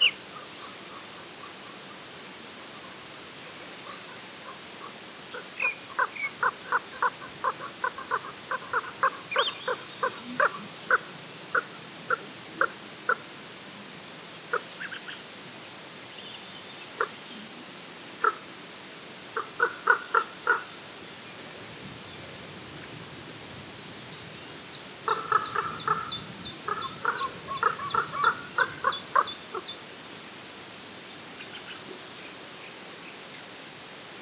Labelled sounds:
Northern Raven (Corvus corax)